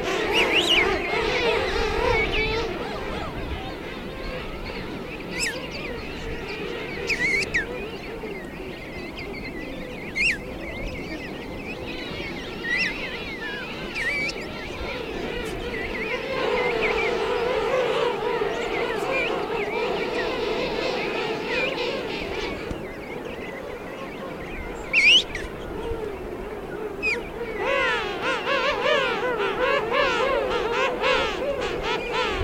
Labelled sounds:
King Penguin (Aptenodytes patagonicus)